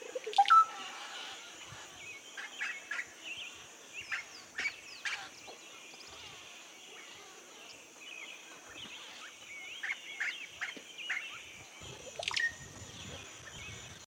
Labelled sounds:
Russet-backed Oropendola (Psarocolius angustifrons)